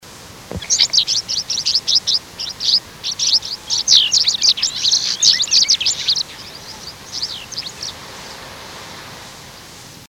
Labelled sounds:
Correndera Pipit (Anthus correndera)
- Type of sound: call, song
- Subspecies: calcaratus
- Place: Cusco: Laguna Pampamarca (Tungasuca), Peru
- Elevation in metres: 3700
- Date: 1983-12-15